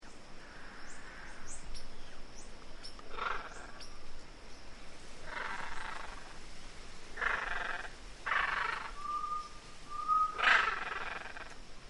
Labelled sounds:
Hyacinth Macaw (Anodorhynchus hyacinthinus)
- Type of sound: call
- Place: Pantanal Wildlife Center, MT, Brazil
- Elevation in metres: 110
- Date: 2011-08-31 08:07
- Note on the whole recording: Same birds and session as XC123457. Threesome of birds (family unit?) conversing in a tree above my position. Habitat is tropical deciduous forest